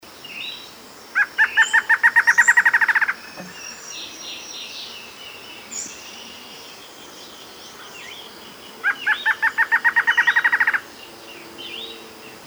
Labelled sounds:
Planalto Slaty Antshrike (Thamnophilus pelzelni)
- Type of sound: song
- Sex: male
- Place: Pirapora, MG. Córrego dos Ovos, Brazil
- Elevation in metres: 500
- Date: 1999-12-17 08:40
- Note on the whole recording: scrub at edge of gallery forest in caatinga - pair, low down